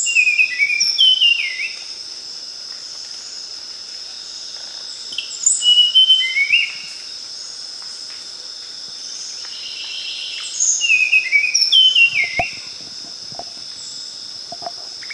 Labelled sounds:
Sulawesi Blue Flycatcher (Cyornis omissus)
- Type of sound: song